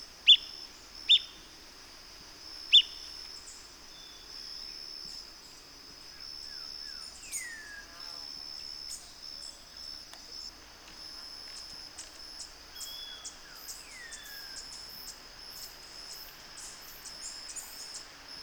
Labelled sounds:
Olive-chested Flycatcher (Myiophobus cryptoxanthus)
- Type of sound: song